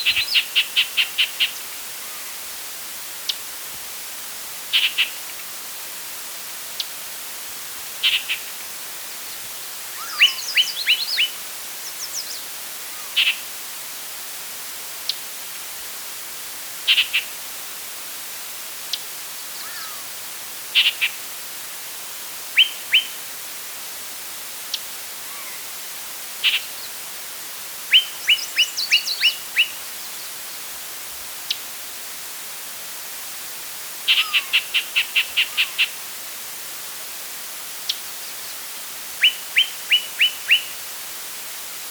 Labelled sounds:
Yellow-breasted Chat (Icteria virens)
- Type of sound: song
- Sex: male
- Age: adult
- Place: China Ranch Date Farm, Inyo County, California, United States
- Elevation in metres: 380
- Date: 2022-05-18 07:00
- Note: Audio-technica ATr 6550 min Tascam DR-05 Audacity